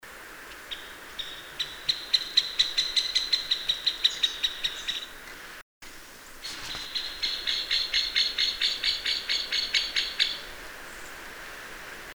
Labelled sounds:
Middle Spotted Woodpecker (Dendrocoptes medius)
- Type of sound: call
- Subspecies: medius
- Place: Kruklanki (near Gmina Kruklanki), Giżycko County, Warminsko-Mazurskie, Poland
- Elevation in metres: 160
- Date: 2013-03-01 15:30
- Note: two different birds